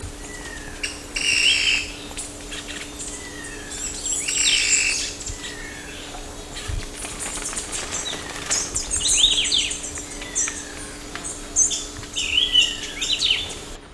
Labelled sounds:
Snethlage's Tody-Tyrant (Hemitriccus minor)
- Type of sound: song
- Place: Noel Kempff Mercado National Park, Los Fierros, Bolivia
- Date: 2002-11-21
- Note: Distance to mike: 20 m. series of two full vocalisations. Habitat: Evergreen lowland forest, Terra firme forest. Ref: NKM09B243